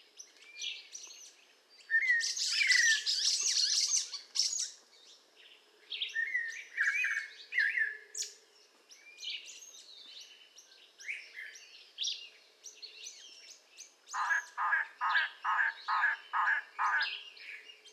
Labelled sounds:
Rufous-backed Thrush (Turdus rufopalliatus)
- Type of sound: song